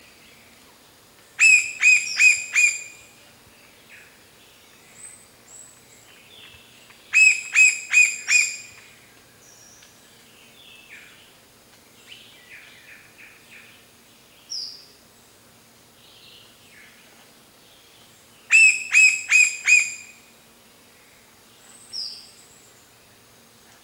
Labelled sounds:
Ochre-backed Woodpecker (Celeus ochraceus)
- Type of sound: song
- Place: Crasto forest, Sergipe, Brazil
- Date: 2004-02-03 09:30
- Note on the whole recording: ID certainty 100%. (Archiv. tape 306 side A track 38 seq. B)